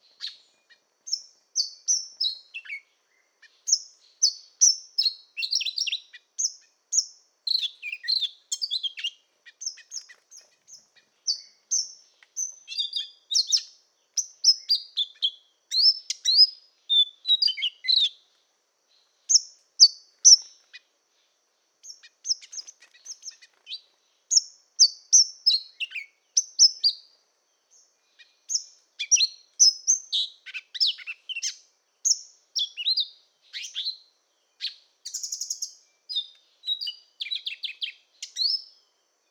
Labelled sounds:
White-tailed Crested Flycatcher (Elminia albonotata)
- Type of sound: song